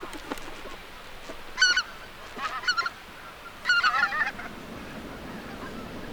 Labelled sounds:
Greater White-fronted Goose (Anser albifrons)
- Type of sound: call
- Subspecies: albifrons
- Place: Bösewig, Sachsen-Anhalt, Germany
- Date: 2007-10-12